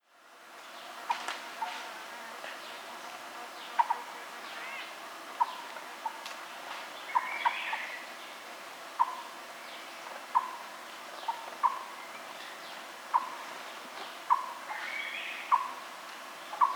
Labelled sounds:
Blue-throated Barbet (Psilopogon asiaticus)
- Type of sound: song
- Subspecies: davisoni
- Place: Huay Laeng Royal Project, Wiang Kaen District, Chiang Rai, Thailand
- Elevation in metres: 1000
- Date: 2023-02-18 18:00